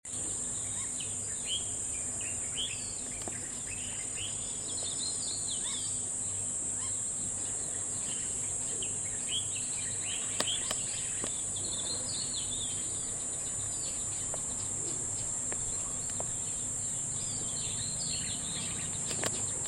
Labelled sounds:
Northern Crombec (Sylvietta brachyura)
- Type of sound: call
- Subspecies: brachyura
- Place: Mole National Park, Ghana
- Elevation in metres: 460
- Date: 2015-04-02 07:00
- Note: Remarkably reminiscent of a White-eye which is what i initially thought i was recording!